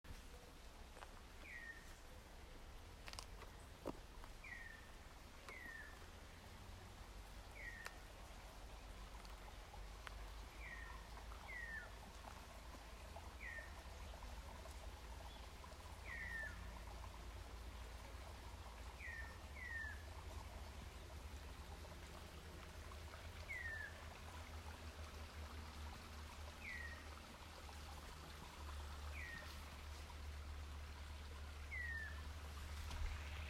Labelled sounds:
Chestnut-crowned Antpitta (Grallaria ruficapilla)
- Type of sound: duet
- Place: loja, Parque Universitario, Ecuador
- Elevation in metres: 2200
- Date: 2020-10-27 11:30